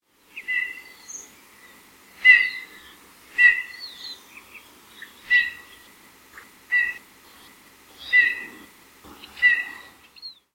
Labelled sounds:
Eurasian Bullfinch (Pyrrhula pyrrhula)
- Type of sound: flight call
- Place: Sallaajärvi, Jyväskylä, Central Finland, Finland
- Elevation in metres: 160
- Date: 2008-03-29 07:00